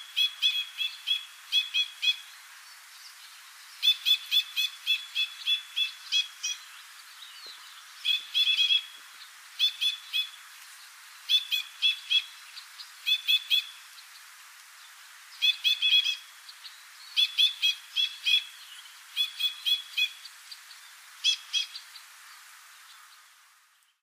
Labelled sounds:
Two-barred Crossbill (Loxia leucoptera)
- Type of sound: call